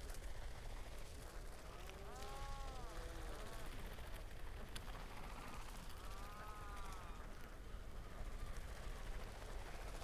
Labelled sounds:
Atlantic Puffin (Fratercula arctica)
- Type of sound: call